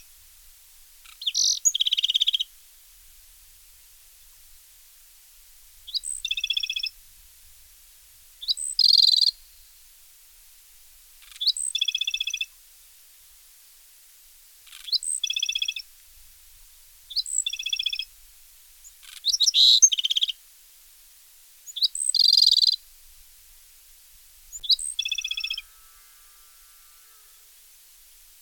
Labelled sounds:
Black-throated Sparrow (Amphispiza bilineata)
- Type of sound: song